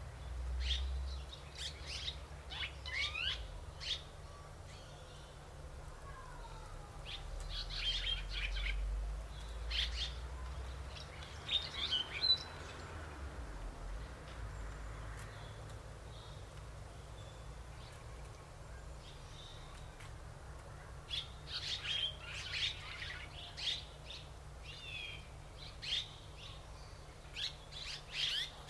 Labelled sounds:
Red-rumped Swallow (Cecropis daurica)